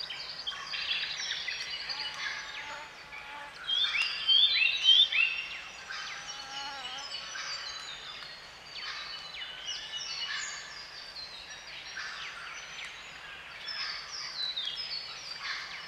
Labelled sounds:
Leaden Flycatcher (Myiagra rubecula)
- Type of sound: song